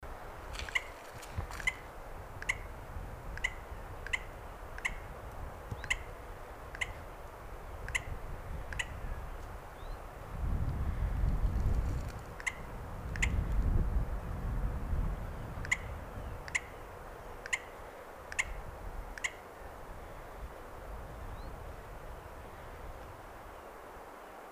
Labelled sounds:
Spotted Nutcracker (Nucifraga caryocatactes)
- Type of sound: call
- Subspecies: caryocatactes
- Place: above Ochsengarten, Faltegartenköpfl, Stubaier Alpen, Tirol, Austria
- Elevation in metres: 1630
- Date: 2011-02-24 11:49
- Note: peculiar 'hick-up'-sound; this time I actually saw the bird making the sound, probably same bird as previous recording